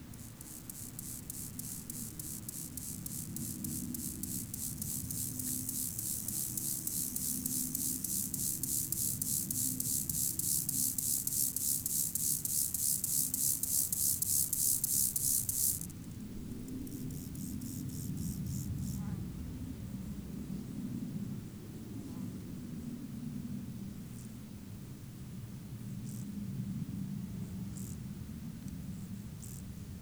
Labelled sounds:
Chorthippus mollis
- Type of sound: calling song
- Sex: male
- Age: adult
- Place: Kennemerduinen, Netherlands
- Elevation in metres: 5
- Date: 1992-08-15
- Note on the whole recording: vliegtuigen + wind, op 0.51+1.51+3.09